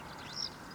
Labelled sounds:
Western Yellow Wagtail (Motacilla flava)
- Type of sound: flight call
- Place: Leucate, Aude, Languedoc-Roussillon, France
- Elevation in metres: 40
- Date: 2018-02-18 08:00